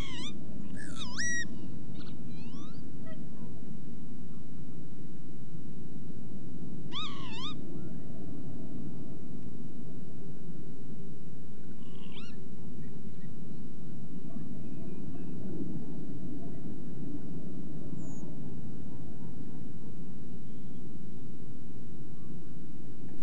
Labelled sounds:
Northern Lapwing (Vanellus vanellus)
- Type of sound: nocturnal flight call